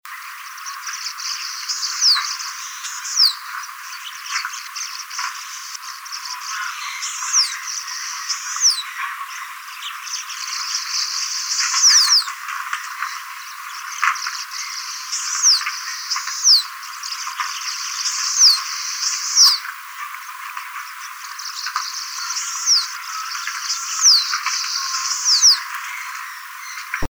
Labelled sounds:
Blue-and-white Swallow (Pygochelidon cyanoleuca)
- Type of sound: song
- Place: Reserva Costanera Sur-Buenos Aires-Argentina, Argentina
- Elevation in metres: 10
- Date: 2010-04-24 15:39